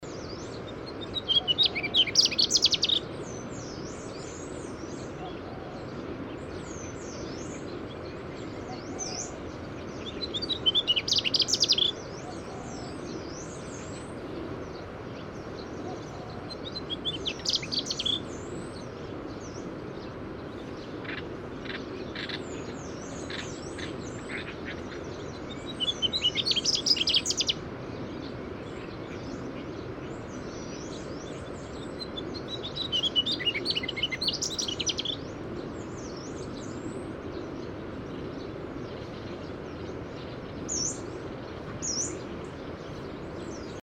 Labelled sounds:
Mugimaki Flycatcher (Ficedula mugimaki)
- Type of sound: song
- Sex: male
- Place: Yangkou, Rudong, China
- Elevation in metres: 0
- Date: 2015-05-05 07:00